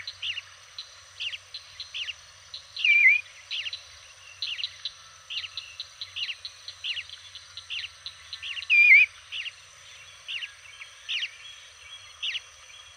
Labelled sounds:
Eastern Bluebird (Sialia sialis)
- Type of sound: call